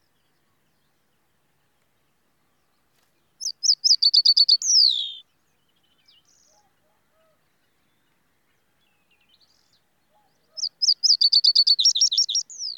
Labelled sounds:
Common Reed Bunting (Emberiza schoeniclus)
- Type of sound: song